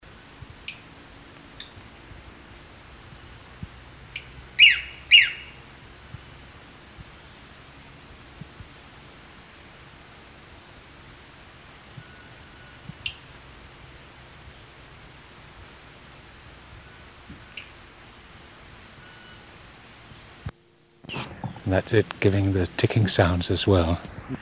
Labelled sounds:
Brownish Twistwing (Cnipodectes subbrunneus)
- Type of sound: call
- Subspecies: subbrunneus
- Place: El Oro: Reserva Buenaventura 9 km WNW Piñas, Ecuador
- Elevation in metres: 650
- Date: 2008-01-18
- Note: Photographed (Francisco Sornoza). Same bird as other recordings from this date. Humid secondary forest